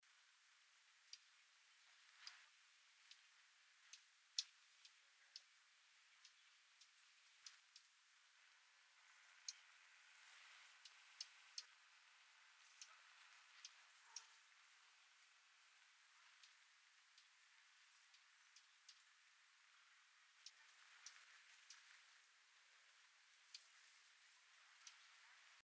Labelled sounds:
Dusky Warbler (Phylloscopus fuscatus)
- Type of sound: call
- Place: Den Haag, Den Haag, Zuid-Holland, Netherlands
- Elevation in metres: 10
- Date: 2016-10-29 14:30